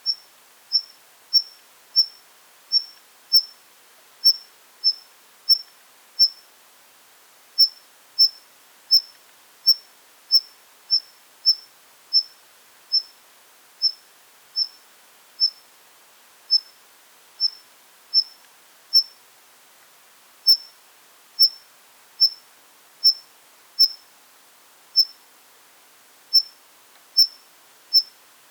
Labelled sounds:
Daurian Redstart (Phoenicurus auroreus)
- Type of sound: call